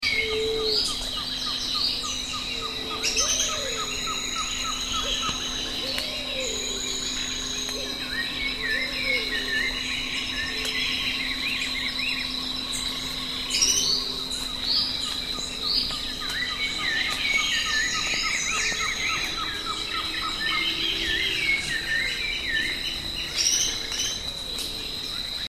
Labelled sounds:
Surucua Trogon (Trogon surrucura)
- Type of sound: song
- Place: Poços de Caldas, Minas Gerais, Brazil
- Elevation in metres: 900
- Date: 2014-10-26 06:00